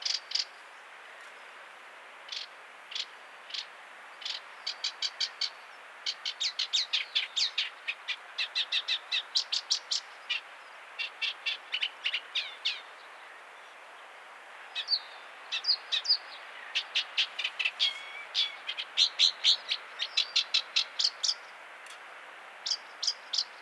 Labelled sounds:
Icterine Warbler (Hippolais icterina)
- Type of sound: song